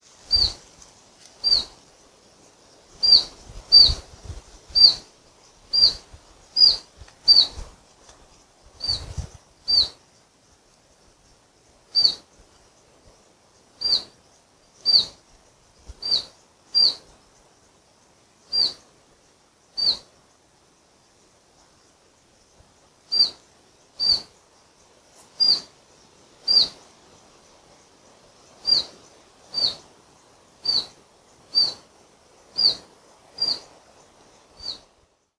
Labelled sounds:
Mountain Chiffchaff (Phylloscopus sindianus)
- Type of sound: call
- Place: Mestia, Samegrelo-Zemo Svaneti, Georgia
- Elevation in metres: 1400
- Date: 2014-08-31 10:30
- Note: record with samsung S4 + appli Tape a talk + audacity